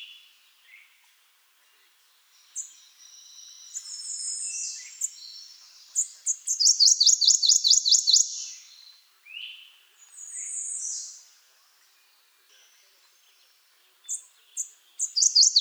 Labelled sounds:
Prothonotary Warbler (Protonotaria citrea)
- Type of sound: song